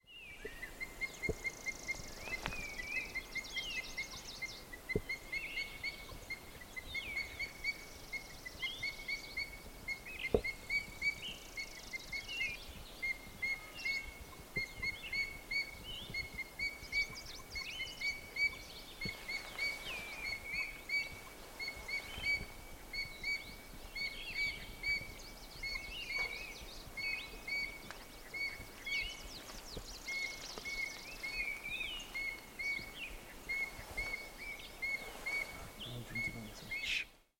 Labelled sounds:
Chinese Monal (Lophophorus lhuysii)
- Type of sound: call
- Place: Wolong-Balangshan Rd, tunnel area, Sichuan, China
- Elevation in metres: 3500
- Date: 2015-05-27 07:30
- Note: Male calling from ground amidst alpine shrubbery from slope above km92 tunnel. Seen well; several in area